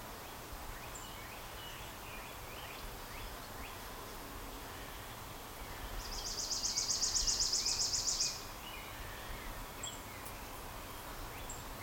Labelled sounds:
Chipping Sparrow (Spizella passerina)
- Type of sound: song